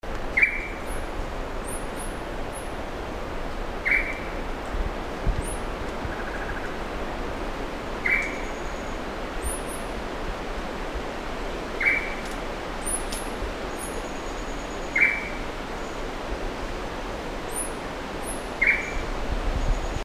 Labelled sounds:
Black-faced Antthrush (Formicarius analis)
- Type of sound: call
- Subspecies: paraensis
- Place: Parauapebas, Para, Brazil
- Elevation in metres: 650
- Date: 2011-09-11 09:00